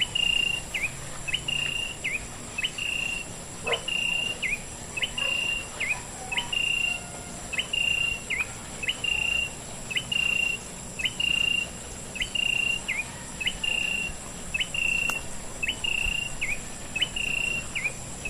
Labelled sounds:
Grey-backed Tailorbird (Orthotomus derbianus)
- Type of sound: song